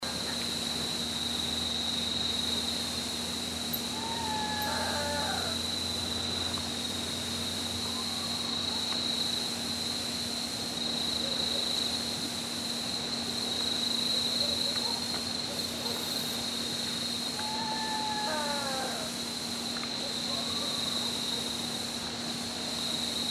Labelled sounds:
Mottled Owl (Strix virgata)
- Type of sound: wail
- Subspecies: virgata
- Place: Azuay: upper Yunguilla Valley, Ecuador
- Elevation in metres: 1650
- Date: 1998-12-03 19:40